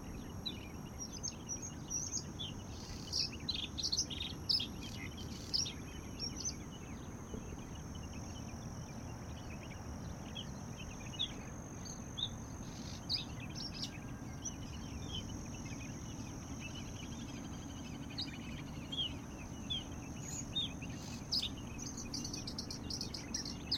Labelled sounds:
Bluethroat (Luscinia svecica)
- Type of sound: song